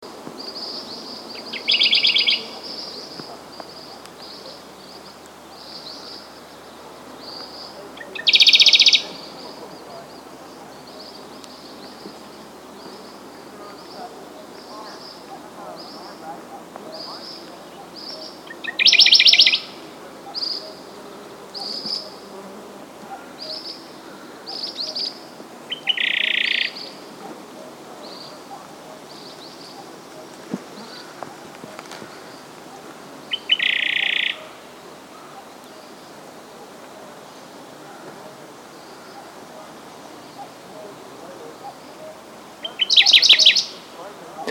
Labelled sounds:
Radde's Warbler (Phylloscopus schwarzi)
- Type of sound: song
- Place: Vaninskiy rayon, Khabarovsk Krai, Russian Federation
- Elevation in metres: 50
- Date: 2013-06-15 14:00